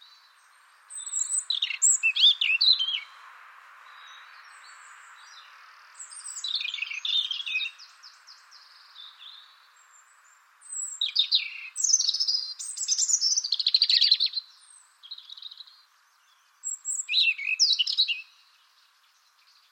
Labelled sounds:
European Robin (Erithacus rubecula)
- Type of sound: song